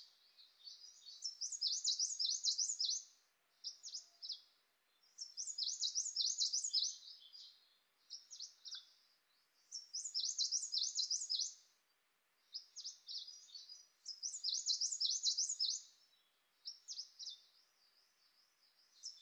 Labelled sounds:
Claudia's Leaf Warbler (Phylloscopus claudiae)
- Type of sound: song